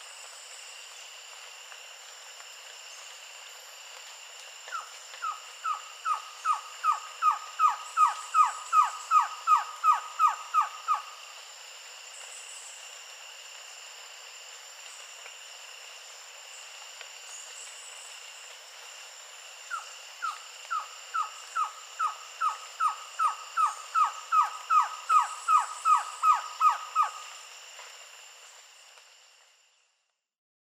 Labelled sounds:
Green-backed Trogon (Trogon viridis)
- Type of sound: song